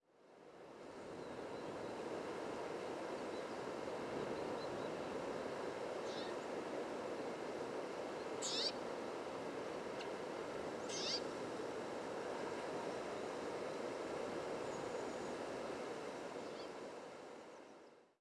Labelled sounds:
Brambling (Fringilla montifringilla)
- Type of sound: call, flight call
- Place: Landsort, Nynäshamn Municipality, Stockholms län, Sweden
- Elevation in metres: 10
- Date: 2022-10-04 07:30
- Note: Calls from diurnally migrating bird